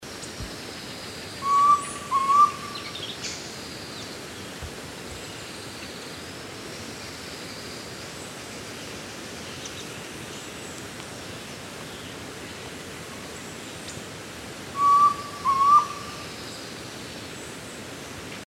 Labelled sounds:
White-throated Antpitta (Grallaria albigula)
- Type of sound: song
- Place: Jujuy: PN Calilegua, Argentina
- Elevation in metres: 1500
- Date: 2000-02-04 07:45
- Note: Tape ref. (A 94-103)